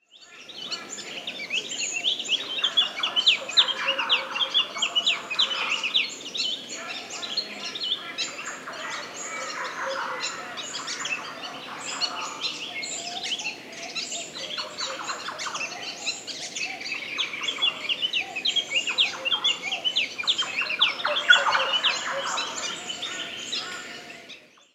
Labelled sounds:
Fairy Gerygone (Gerygone palpebrosa)
- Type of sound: song
- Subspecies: personata
- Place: Coen River, Oyala Thumotang National Park, Queensland, Australia
- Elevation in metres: 80
- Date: 2018-08-30 08:00